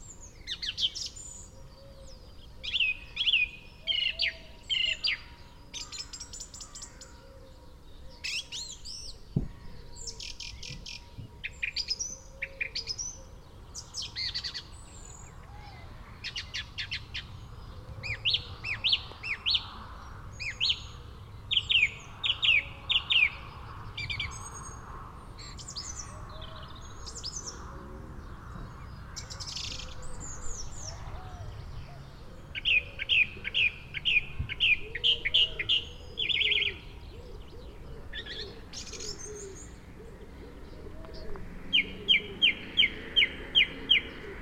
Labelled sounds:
Song Thrush (Turdus philomelos)
- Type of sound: song